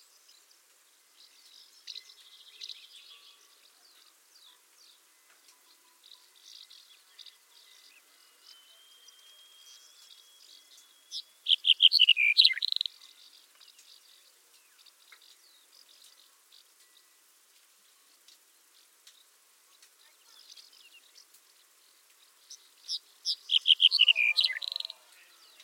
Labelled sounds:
Black-headed Bunting (Emberiza melanocephala)
- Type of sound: song